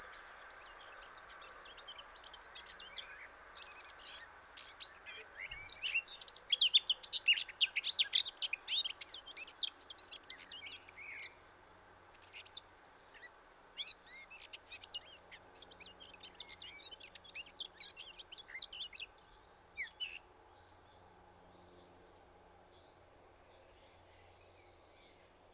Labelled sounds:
Eurasian Blackcap (Sylvia atricapilla)
- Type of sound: song
- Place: Bernissart, Hainaut, Wallonie, Belgium
- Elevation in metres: 30
- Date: 2020-05-18 16:00